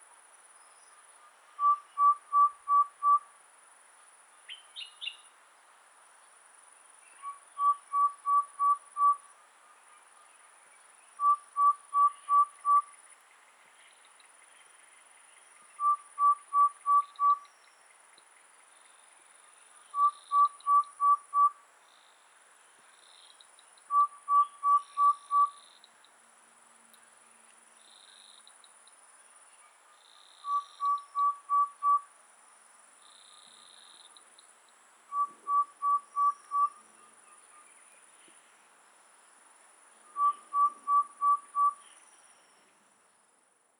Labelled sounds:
White-spotted Flufftail (Sarothrura pulchra)
- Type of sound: song